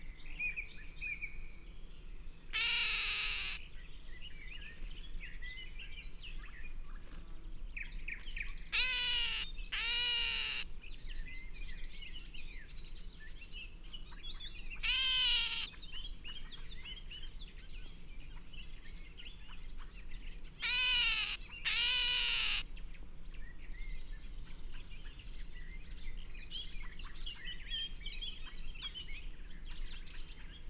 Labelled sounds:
Great Grey Shrike (Lanius excubitor)
- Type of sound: alarm call
- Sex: male
- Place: Gmina Michałowo, białostocki, Podlaskie Voivodeship, Poland
- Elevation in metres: 140
- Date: 2014-05-14 11:05
- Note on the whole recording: Great grey shrike soundscape ... not filtered ... parabolic ... feeding adult giving alarm calls